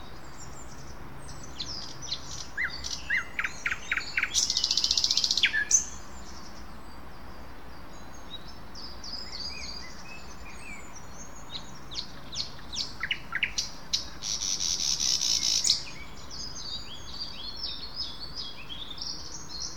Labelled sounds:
Thrush Nightingale (Luscinia luscinia)
- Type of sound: song